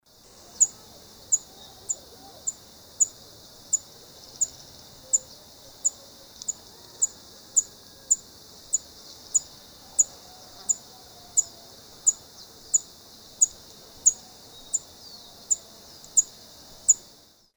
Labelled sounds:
Western Emerald (Chlorostilbon melanorhynchus)
- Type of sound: song
- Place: Pichincha: Tumbaco area, Ecuador
- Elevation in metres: 2300